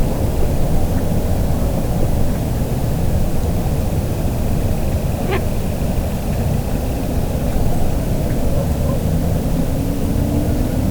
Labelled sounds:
White-faced Ibis (Plegadis chihi)
- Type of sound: alarm call, call
- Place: Mexico City, Federal District, laguna de San Gregorio Atpulco, Mexico
- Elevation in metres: 2200
- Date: 2020-12-05 07:30